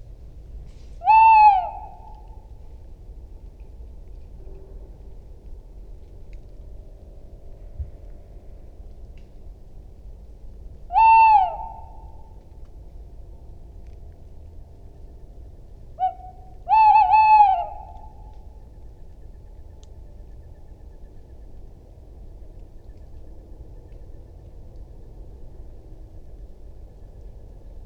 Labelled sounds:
Tawny Owl (Strix aluco)
- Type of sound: song